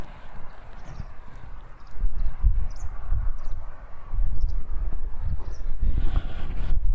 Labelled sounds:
White Wagtail (Motacilla alba)
- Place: Region Hannover (near Uetze), Niedersachsen, Germany
- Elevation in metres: 50
- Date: 2021-04-01 14:55